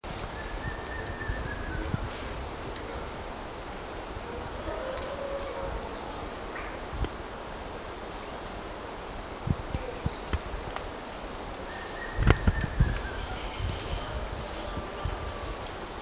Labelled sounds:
Plain Antvireo (Dysithamnus mentalis)
- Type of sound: song
- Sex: female
- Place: Reserva Natural La Riviera, Palestina, Huila, Colombia
- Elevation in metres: 2100
- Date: 2015-12-26 12:00